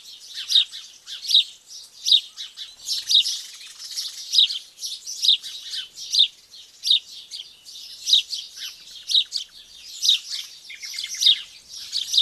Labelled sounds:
House Sparrow (Passer domesticus)